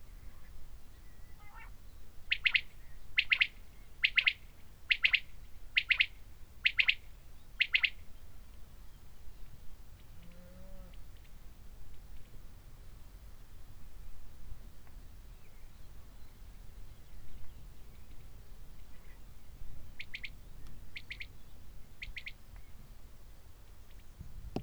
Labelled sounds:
Common Quail (Coturnix coturnix)
- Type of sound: song